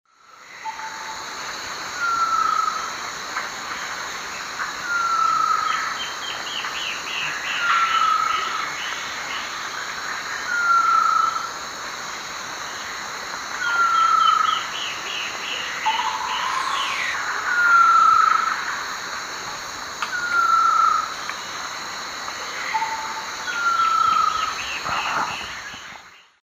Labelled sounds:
Ochre-striped Antpitta (Grallaria dignissima)
- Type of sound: call
- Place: Pastaza: Kapawi area, left bank Río Pastaza, Ecuador
- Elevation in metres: 250